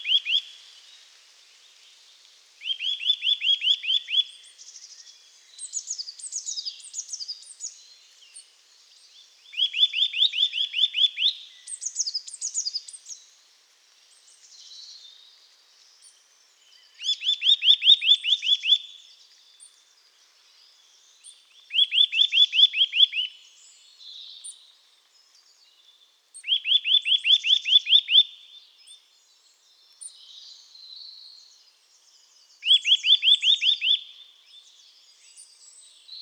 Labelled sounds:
Eurasian Nuthatch (Sitta europaea)